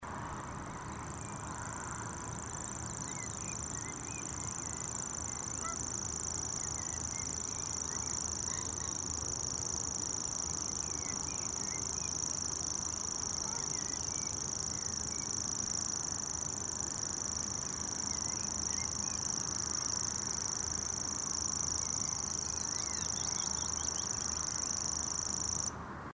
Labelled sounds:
Common Grasshopper Warbler (Locustella naevia)
- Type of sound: song
- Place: Arcot Pond, Northumberland, United Kingdom
- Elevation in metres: 64
- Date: 2011-04-24 20:30